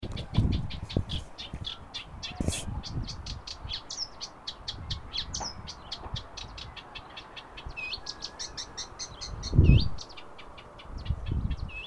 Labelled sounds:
African Reed Warbler (Acrocephalus baeticatus)
- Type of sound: song
- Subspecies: suahelicus
- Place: Maputo, Maputo, Mozambique
- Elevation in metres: 0
- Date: 2018-09-01 08:30